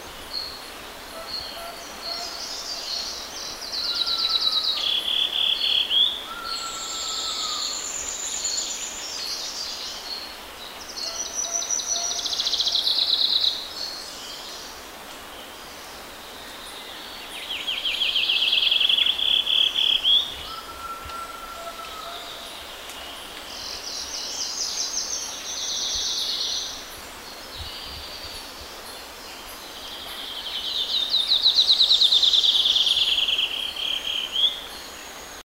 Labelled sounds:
Stripe-throated Jery (Neomixis striatigula)
- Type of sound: song